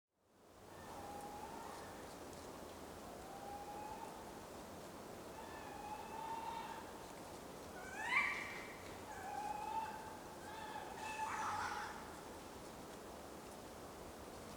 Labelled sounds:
Tawny Owl (Strix aluco)
- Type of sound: aberrant, call
- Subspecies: willkonskii
- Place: Makarud, Mazandaran Province, Iran
- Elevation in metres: 1400
- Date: 2022-04-18 20:10